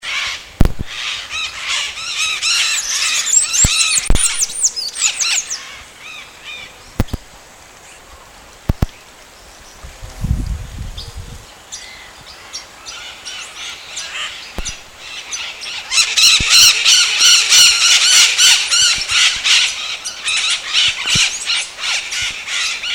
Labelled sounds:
Blue-crowned Parakeet (Thectocercus acuticaudatus)
- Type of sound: song
- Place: Puerto Lopez, Meta, Colombia
- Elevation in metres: 170
- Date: 2013-03-02 06:30